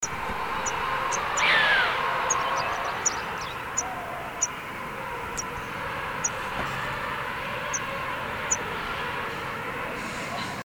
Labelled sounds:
South Georgia Pipit (Anthus antarcticus)
- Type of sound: call
- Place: Salisbury Plain, South Georgia, Antarctica
- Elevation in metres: 0
- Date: 2015-12-24 07:30